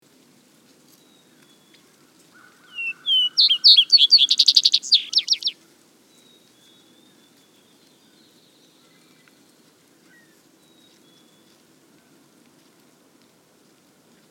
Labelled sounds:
Vesper Sparrow (Pooecetes gramineus)
- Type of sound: song
- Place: Grey Cloud Dunes SNA, Washington, Minnesota, United States
- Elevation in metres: 220
- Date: 2014-04-18 10:54
- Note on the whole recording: Singing from ~10m up in a tree at the edge of sandy prairie. Individual #1 recorded today. Recorded with homemade parabolic reflector and Sony PCM-M10. Sunny and cool